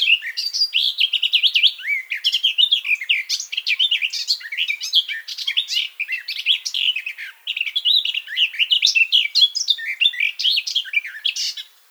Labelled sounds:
Garden Warbler (Sylvia borin)
- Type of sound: song